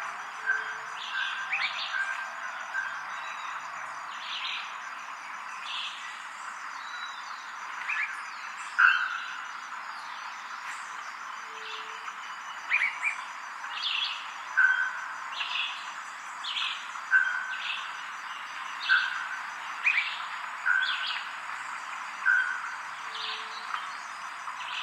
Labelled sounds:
Bare-throated Bellbird (Procnias nudicollis)
- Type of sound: song